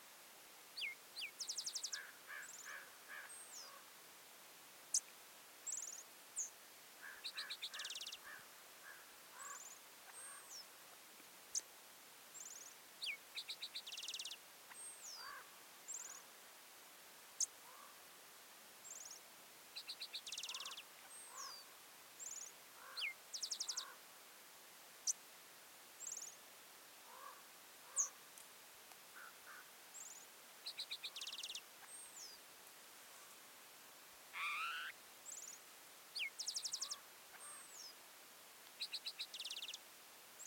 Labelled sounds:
Spotted Towhee (Pipilo maculatus)